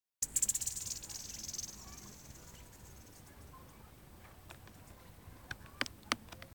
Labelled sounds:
Hooded Tanager (Nemosia pileata)
- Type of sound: song
- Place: Riacho do Olho Dagua Mago-Pão de Açúcar-Alagoas-Brasil, Brazil
- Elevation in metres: 200
- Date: 2012-04-15 8:40
- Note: cantava a uns 5 metros de mim